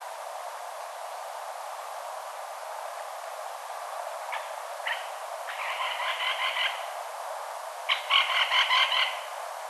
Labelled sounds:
Great Spotted Woodpecker (Dendrocopos major)
- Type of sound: call
- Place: Siebentischwald, Augsburg, Bavarian Swabia, Bavaria, Germany
- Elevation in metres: 500
- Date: 2014-09-23 10:00
- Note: -- "antagonistic(??) calls"-- in a riverside forest - sound was trapped